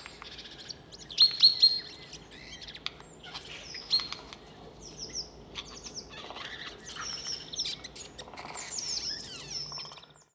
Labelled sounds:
Eurasian Jay (Garrulus glandarius)
- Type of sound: song